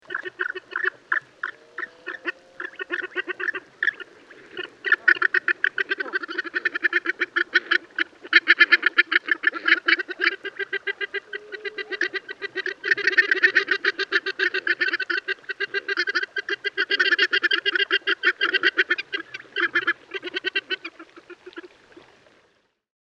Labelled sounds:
Andean Goose (Chloephaga melanoptera)